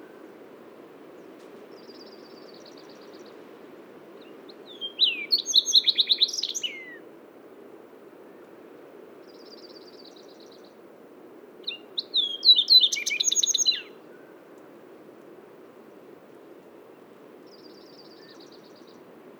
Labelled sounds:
Thick-billed Fox Sparrow (Passerella megarhyncha)
- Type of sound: song